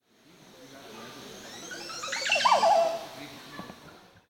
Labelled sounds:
Montezuma Oropendola (Psarocolius montezuma)
- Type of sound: song
- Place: Gran Plaza (near Tikal), Petén, Guatemala
- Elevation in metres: 300
- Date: 2017-12-03 16:43